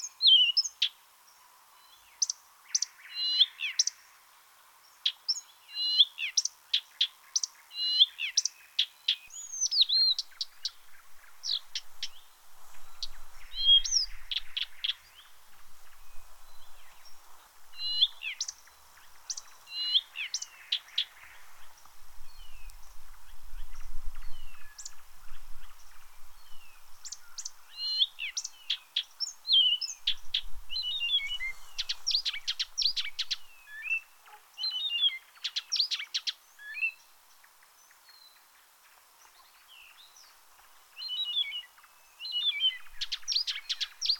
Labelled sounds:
Blyth's Reed Warbler (Acrocephalus dumetorum)